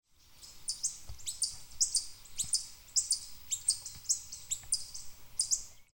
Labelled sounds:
Mexican Violetear (Colibri thalassinus)
- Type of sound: song
- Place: Parque El Boqueron, El Salvador
- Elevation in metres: 1800
- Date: 2016-09-09 12:00